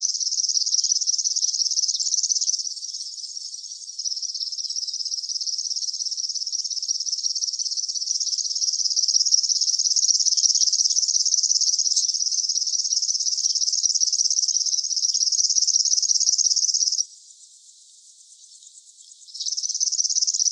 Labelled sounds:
River Warbler (Locustella fluviatilis)
- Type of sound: song
- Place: Gmina Białowieża (near Teremiski), hajnowski, podlaskie, Poland
- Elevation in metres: 150
- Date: 2016-07-16 11:30